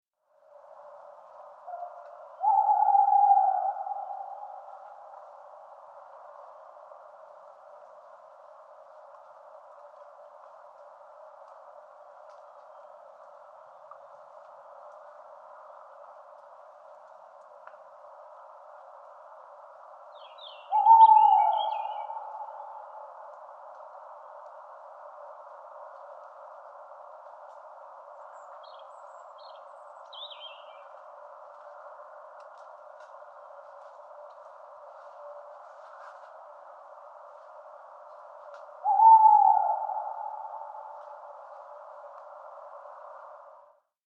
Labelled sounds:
Tawny Owl (Strix aluco)
- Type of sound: song
- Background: (Achtergrond: Roodborst)
- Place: Waharday, Luxembourg, Belgium
- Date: 2008-05-23 22:30